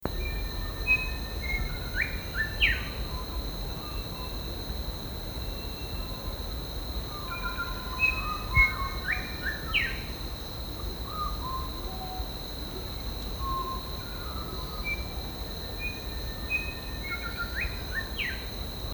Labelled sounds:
Grey Whistler (Pachycephala simplex)
- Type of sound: song
- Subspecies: dubia
- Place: D'Entrecasteaux Archipelago, Fergusson, Nade, Papua New Guinea
- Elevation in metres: 20